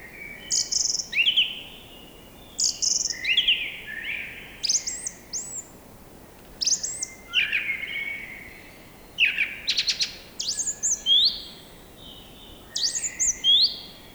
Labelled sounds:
Song Thrush (Turdus philomelos)
- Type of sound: song